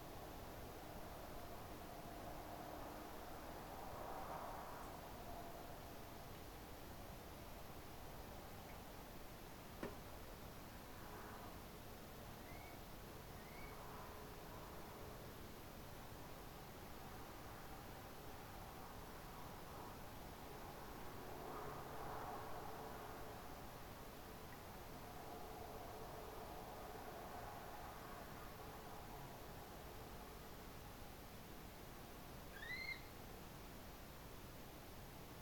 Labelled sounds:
Little Grebe (Tachybaptus ruficollis)
- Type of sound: nocturnal flight call